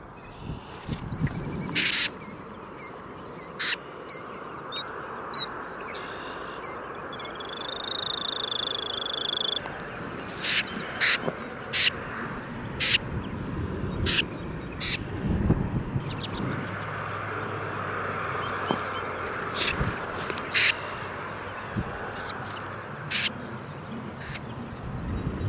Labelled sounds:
Wilson's Snipe (Gallinago delicata)
- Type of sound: flight call
- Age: adult
- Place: Woodmont Orchard Hollis, Hillsborough County, New Hampshire, United States
- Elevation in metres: 120
- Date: 2021-03-28 09:00